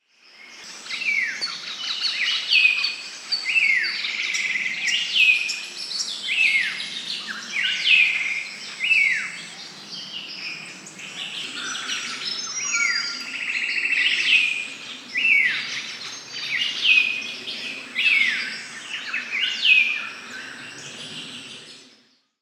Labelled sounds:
Black-faced Monarch (Monarcha melanopsis)
- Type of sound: call, song
- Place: Tully Falls National Park, Queensland, Australia
- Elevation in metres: 850
- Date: 2017-01-23 08:00